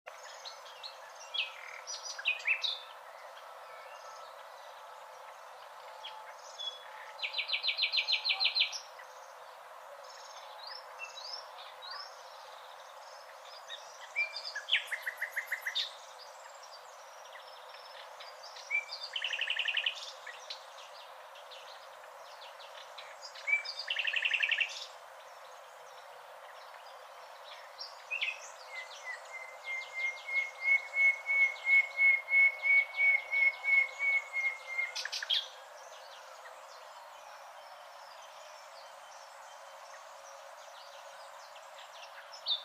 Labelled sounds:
Common Nightingale (Luscinia megarhynchos)
- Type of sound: song
- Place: parque del alamillo, sevilla, andalucía, Spain
- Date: 2015-04-10